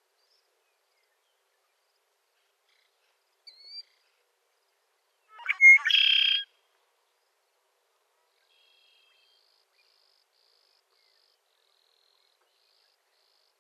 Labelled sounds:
Red-winged Blackbird (Agelaius phoeniceus)